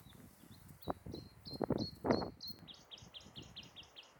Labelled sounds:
Noisy Scrubbird (Atrichornis clamosus)
- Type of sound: song
- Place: Cheynes, City of Albany, Western Australia, Australia
- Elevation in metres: 20
- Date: 2021-12-09 14:30
- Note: High-pass filter run in Audacity to remove some background noise. All other NSB recordings from this date from the same recordist involve the same individual